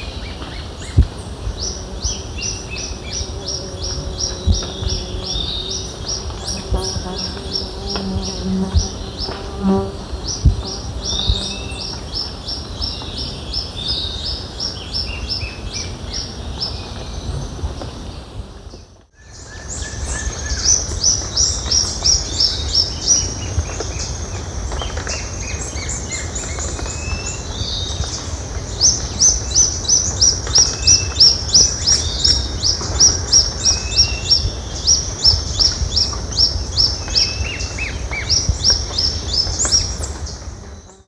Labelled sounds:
Rufous-tailed Stipplethroat (Epinecrophylla erythrura)
- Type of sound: song